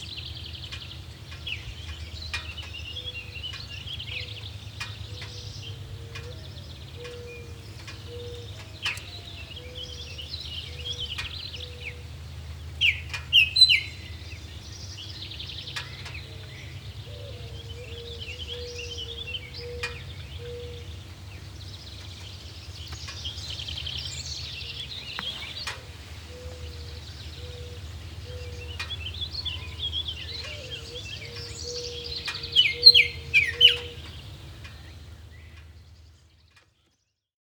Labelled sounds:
Baltimore Oriole (Icterus galbula)
- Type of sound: song